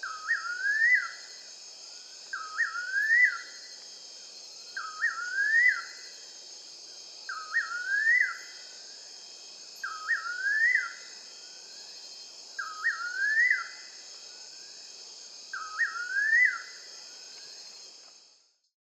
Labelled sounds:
Silky-tailed Nightjar (Antrostomus sericocaudatus)
- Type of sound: song